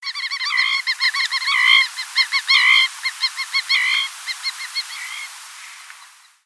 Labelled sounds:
Black-winged Lapwing (Vanellus melanopterus)
- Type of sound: call
- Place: Port Alfred (near Seafield), Western District, Eastern Cape, South Africa
- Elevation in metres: 20
- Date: 2016-08-23 15:10